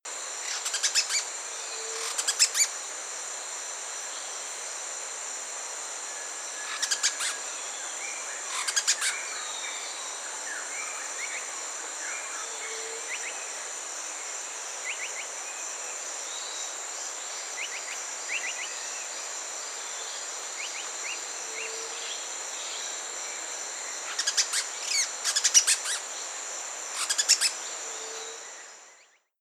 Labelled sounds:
Grey-cheeked Nunlet (Nonnula frontalis)
- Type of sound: call
- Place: Rio Claro reserve, San Francisco, Antioquia, Colombia
- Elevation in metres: 320
- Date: 2018-07-11 06:50
- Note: after playback, same ind. as XC424711